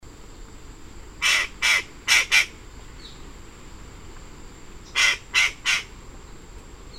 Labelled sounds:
Purplish Jay (Cyanocorax cyanomelas)
- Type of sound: call
- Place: Passo do Lontra, Pantanal de Miranda, MS, Brazil
- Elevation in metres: 90
- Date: 2000-01-17 09:57